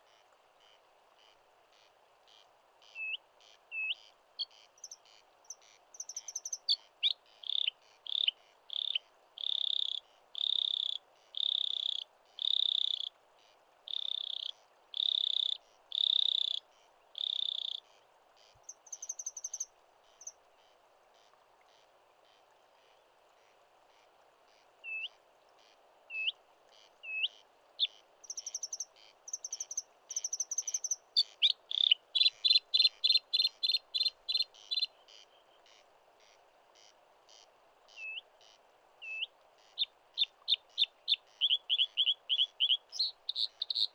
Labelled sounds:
Bluethroat (Luscinia svecica)
- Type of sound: song